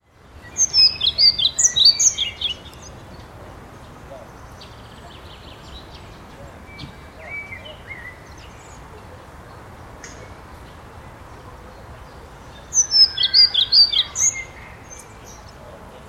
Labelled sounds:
European Pied Flycatcher (Ficedula hypoleuca)
- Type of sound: song
- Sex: male
- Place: Wrocław, Park Szczytnicki, Wrocław County, Lower Silesian Voivodeship, Poland
- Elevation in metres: 120
- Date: 2013-05-19 14:30